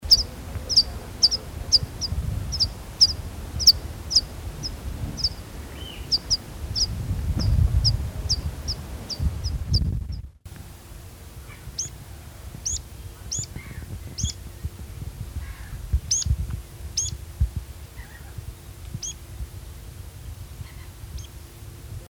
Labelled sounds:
European Rock Pipit (Anthus petrosus)
- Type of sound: alarm and flight calls
- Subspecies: littoralis
- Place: Hallands Väderö, Sweden
- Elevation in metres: 5
- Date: 2010-05-27 11:00